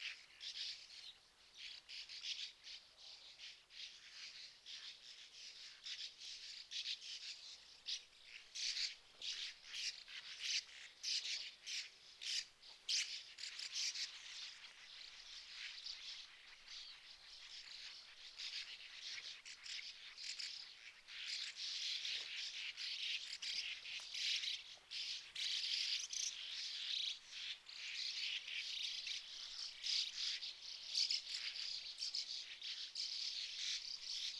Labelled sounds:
Sand Martin (Riparia riparia)
- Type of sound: call